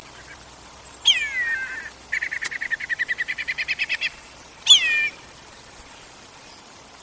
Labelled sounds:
Whistling Kite (Haliastur sphenurus)
- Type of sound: call
- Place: Lake Samsonvale, Australia
- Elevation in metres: 60
- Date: 2010-05-18